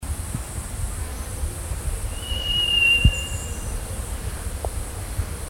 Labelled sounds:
Chestnut-bellied Monarch (Monarcha castaneiventris)
- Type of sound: song
- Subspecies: castaneiventris
- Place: Mt Austen, Guadalcanal, Solomon Islands
- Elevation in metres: 360
- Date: 2006-11-19 10:25
- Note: Not seen. Tape ref. B 195